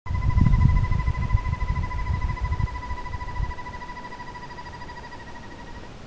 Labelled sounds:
Asian Barred Owlet (Glaucidium cuculoides)
- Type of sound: call
- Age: adult
- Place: Nainital (near Rani Kota), Kumaon Division, Uttarakhand, India
- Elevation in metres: 750
- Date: 2024-02-24 10:25